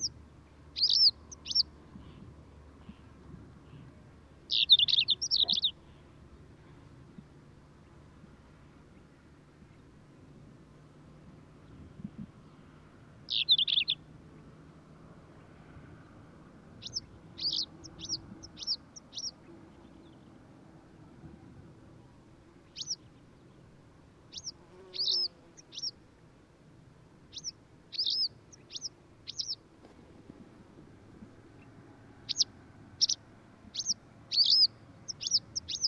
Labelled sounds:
Pied Wheatear (Oenanthe pleschanka)
- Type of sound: song